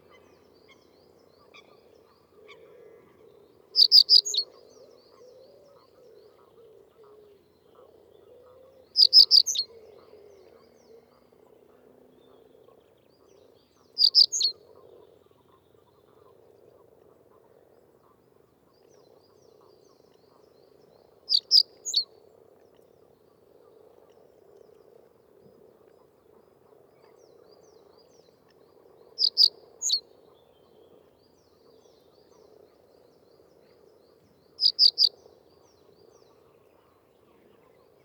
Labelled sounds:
Common Reed Bunting (Emberiza schoeniclus)
- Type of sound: song